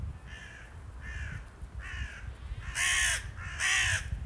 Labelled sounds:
Hooded Crow (Corvus cornix)
- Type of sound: alarm call, flight call
- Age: adult
- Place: Pier Rd End (near Vidlin), Shetland Islands, Scotland, United Kingdom
- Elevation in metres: 20
- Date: 2024-02-16 09:30
- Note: Flight calls from two adults (second much closer), probably in alarm at presence of recordist